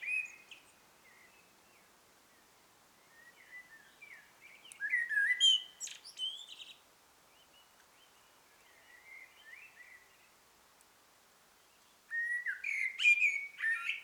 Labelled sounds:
Common Blackbird (Turdus merula)
- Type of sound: song